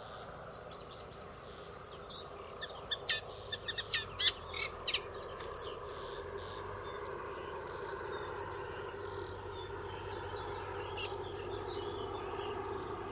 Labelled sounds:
Eurasian Reed Warbler (Acrocephalus scirpaceus)
- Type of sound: song